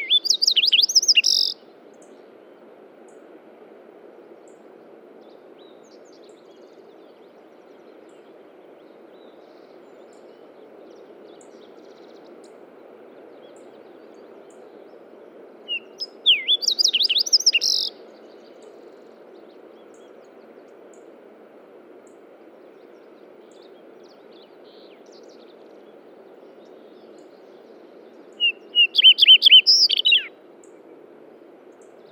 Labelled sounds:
Thick-billed Fox Sparrow (Passerella megarhyncha)
- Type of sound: song